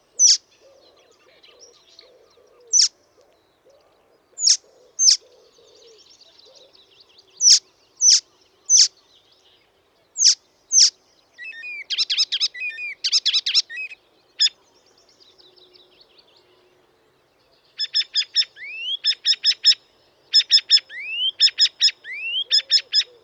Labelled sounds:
Icterine Warbler (Hippolais icterina)
- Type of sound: song